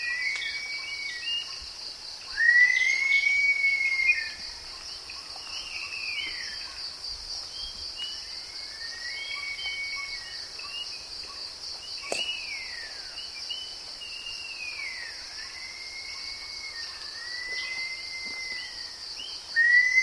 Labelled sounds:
Green-backed Kingfisher (Actenoides monachus)
- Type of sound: song